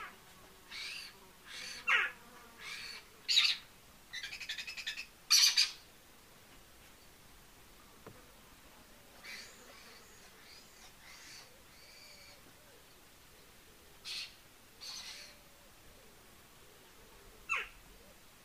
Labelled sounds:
Lesser Kestrel (Falco naumanni)